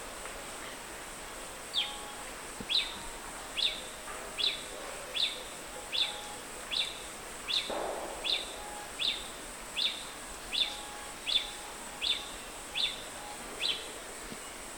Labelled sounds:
Least Honeyguide (Indicator exilis)
- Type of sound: song
- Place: Bobiri Butterfly Reserve, Ghana
- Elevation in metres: 220
- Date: 2018-02-12 15:00